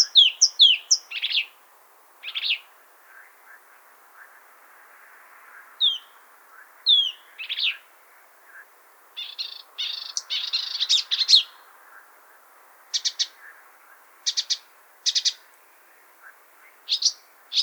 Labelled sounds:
Marsh Warbler (Acrocephalus palustris)